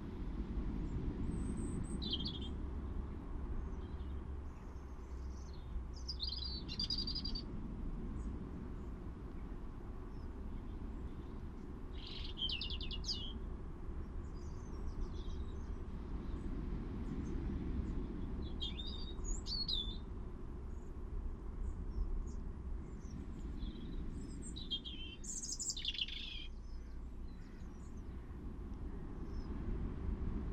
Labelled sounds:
European Robin (Erithacus rubecula)
- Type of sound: song